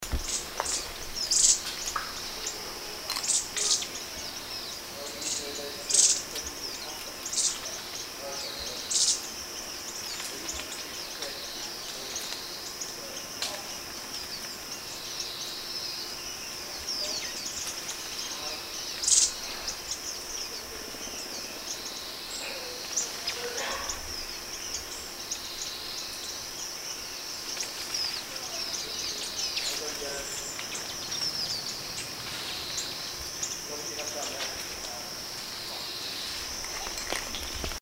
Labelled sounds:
Golden-breasted Fulvetta (Lioparus chrysotis)
- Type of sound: call
- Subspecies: chrysotis
- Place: Yongkola, Bhutan
- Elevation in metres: 1600
- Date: 2012-11-17 11:30